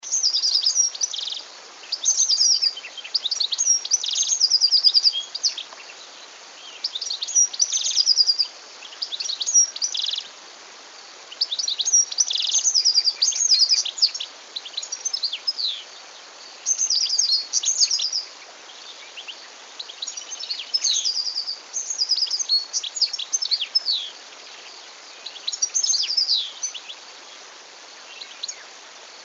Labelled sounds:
European Goldfinch (Carduelis carduelis)
- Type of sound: song
- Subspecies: carduelis
- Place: Domaine du Rey, Lignairolles, France
- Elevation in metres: 225
- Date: 2008-05-18
- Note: Two birds singing together